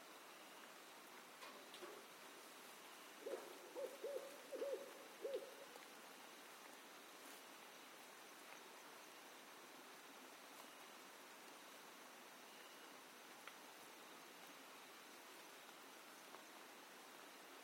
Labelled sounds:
Fulvous Owl (Strix fulvescens)